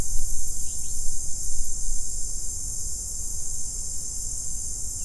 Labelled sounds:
Alder Flycatcher (Empidonax alnorum)
- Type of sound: song
- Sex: male
- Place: 1 (near Elm Grove), Bossier Parish, Louisiana, United States
- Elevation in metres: 40
- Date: 2013-08-09 08:11
- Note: As XC215906 Short of same